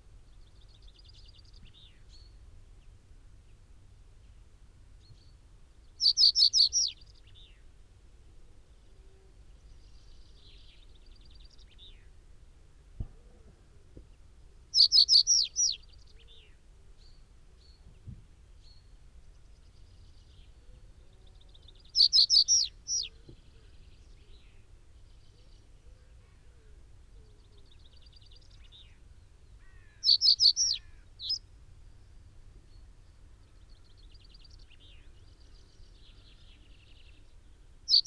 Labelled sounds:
Common Reed Bunting (Emberiza schoeniclus)
- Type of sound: song